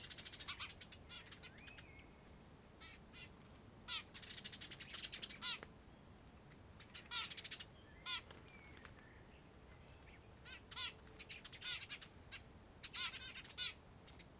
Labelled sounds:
Eurasian Tree Sparrow (Passer montanus)